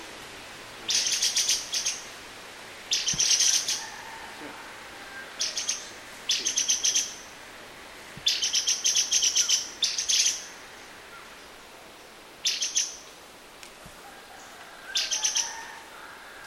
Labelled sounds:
Palawan Bulbul (Alophoixus frater)
- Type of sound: call
- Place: Sabang, Palawan, Philippines
- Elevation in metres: 110
- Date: 2015-01-30 10:00